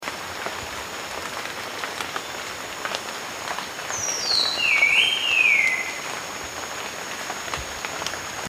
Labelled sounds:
Red-and-black Grosbeak (Periporphyrus erythromelas)
- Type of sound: song
- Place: Atta Canopy Walkway Lodge, Guyana
- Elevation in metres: 90
- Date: 2014-01-30 07:00